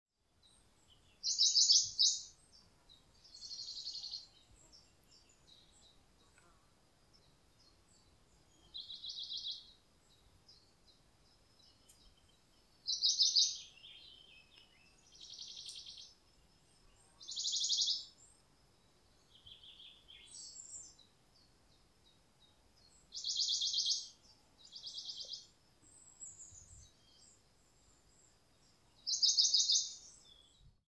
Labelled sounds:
Western Bonelli's Warbler (Phylloscopus bonelli)
- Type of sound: song
- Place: Villavallelonga, Province of L'Aquila, Abruzzo, Italy
- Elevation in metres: 1100
- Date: 2022-06-25 10:30